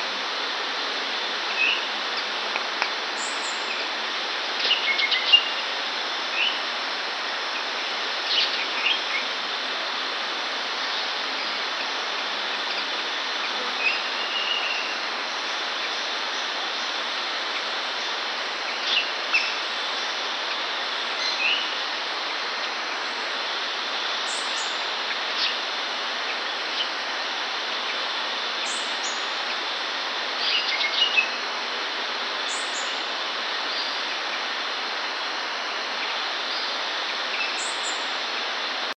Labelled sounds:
Spotted Fantail (Rhipidura perlata)
- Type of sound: call